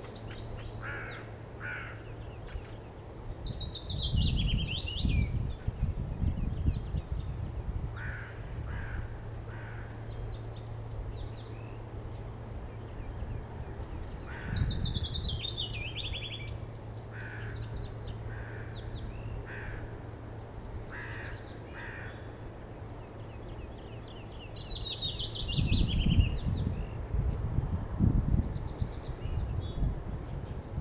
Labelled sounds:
Willow Warbler (Phylloscopus trochilus)
- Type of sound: song